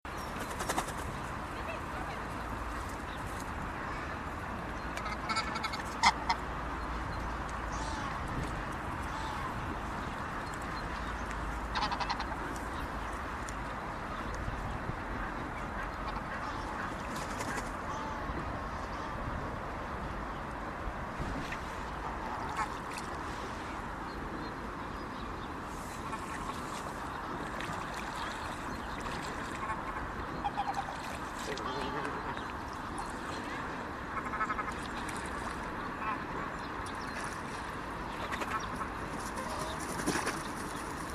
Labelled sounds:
Pink-footed Goose (Anser brachyrhynchus)
- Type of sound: call
- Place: Neckarwiese, Heidelberg, Baden-Württemberg, Germany
- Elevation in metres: 110
- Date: 2019-02-21 16:23